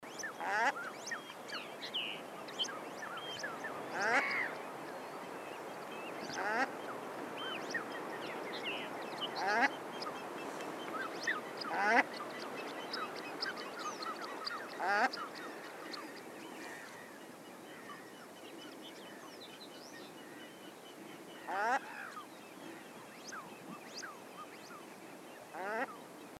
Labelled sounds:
Common Shelduck (Tadorna tadorna)
- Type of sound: flight call
- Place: Blakeney Point, Norfolk, United Kingdom
- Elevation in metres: 1
- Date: 2021-06-04 07:36